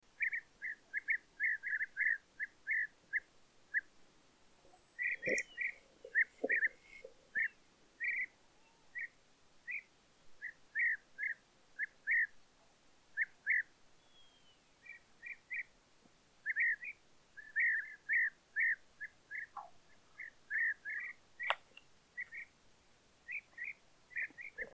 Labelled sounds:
European Bee-eater (Merops apiaster)
- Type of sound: flight call
- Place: Brandvlei area, Northern Cape, South Africa
- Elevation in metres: 900
- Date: 2018-12-16 05:32